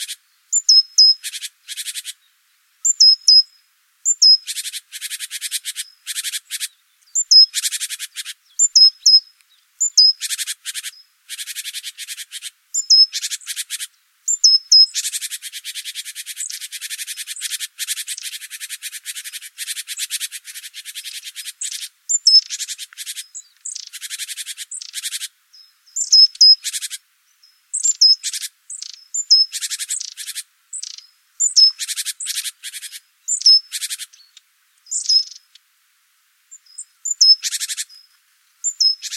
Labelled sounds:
Great Tit (Parus major)
- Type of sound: alarm call